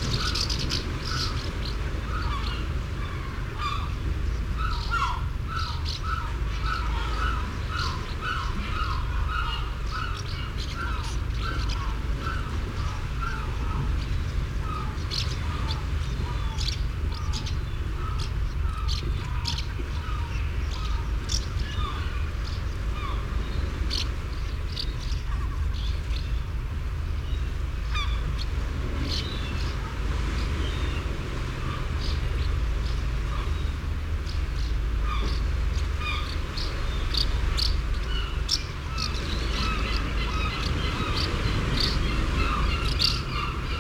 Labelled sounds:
Common House Martin (Delichon urbicum)